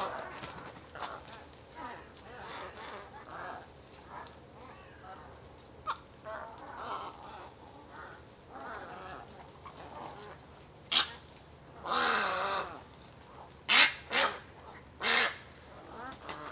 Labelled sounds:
Little Egret (Egretta garzetta)
- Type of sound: call